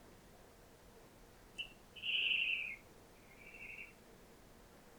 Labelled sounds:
Water Rail (Rallus aquaticus)
- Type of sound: nocturnal flight call
- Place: Minnertsga, Waadhoeke, Friesland, Netherlands
- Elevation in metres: 0
- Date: 2021-06-11 23:30